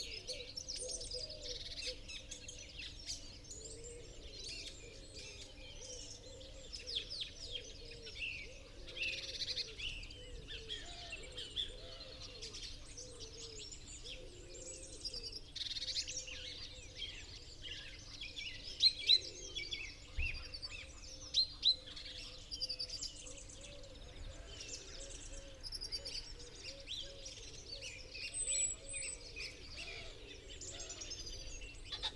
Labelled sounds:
Eurasian Blue Tit (Cyanistes caeruleus)
- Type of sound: call